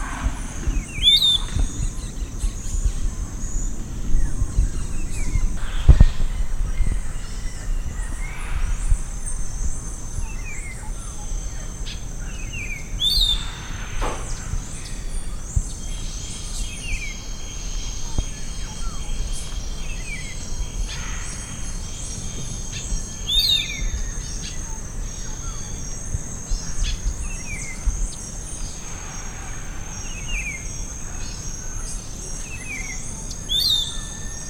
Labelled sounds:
Piratic Flycatcher (Legatus leucophaius)
- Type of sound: call